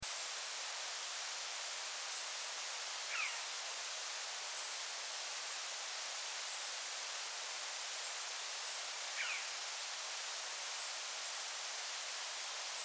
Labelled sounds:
Australian Owlet-nightjar (Aegotheles cristatus)
- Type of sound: call
- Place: Lamington National Park (near O'reilly), Queensland, Australia
- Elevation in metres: 900
- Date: 1992-12-02 23:10
- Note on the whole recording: With apologies for what is just a record shot